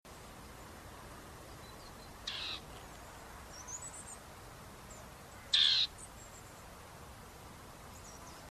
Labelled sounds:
Dartford Warbler (Curruca undata)
- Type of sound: call
- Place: Sete Fontes, São Victor (near Braga) Braga, Portugal
- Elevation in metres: 220
- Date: 2020-05-18 12:07